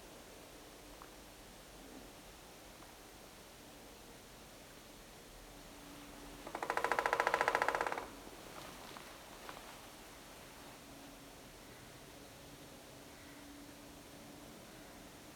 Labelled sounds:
Eurasian Three-toed Woodpecker (Picoides tridactylus)
- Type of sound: drumming